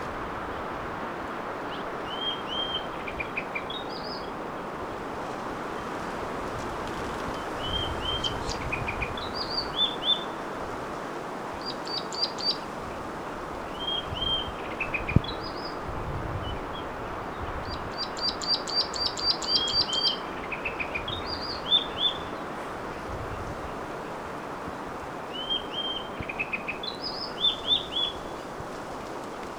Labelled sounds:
Chestnut-vented Warbler (Curruca subcoerulea)
- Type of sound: call